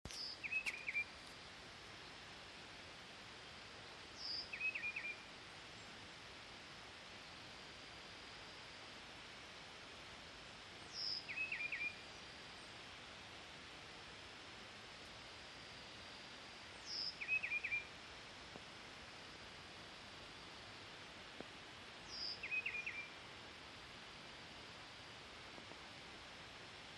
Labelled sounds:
White-breasted Wood Wren (Henicorhina leucosticta)
- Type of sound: song
- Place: Isleta Grande, Coatepec, Veracruz, Mexico
- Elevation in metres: 700
- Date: 2016-04-09 11:00